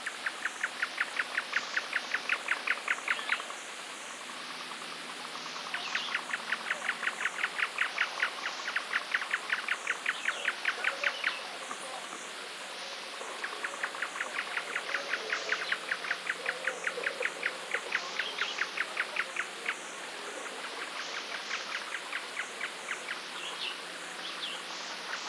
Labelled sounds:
Serra Antwren (Formicivora serrana)